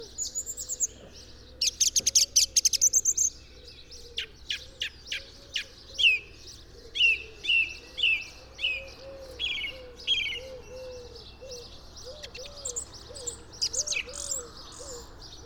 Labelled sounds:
Song Thrush (Turdus philomelos)
- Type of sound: song
- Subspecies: clarkei
- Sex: male
- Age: adult
- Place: Ryedale District (near Helperthorpe), North Yorkshire, England, United Kingdom
- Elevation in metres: 80
- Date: 2020-07-08 08:51